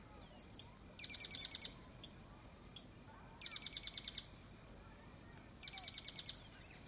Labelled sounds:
Woodland Kingfisher (Halcyon senegalensis)
- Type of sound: call, song
- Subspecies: senegalensis
- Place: Lake Victoria Serena Resort, Kyadondo, Mpigi, Central Region, Uganda
- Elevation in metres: 1200
- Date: 2012-12-17 07:00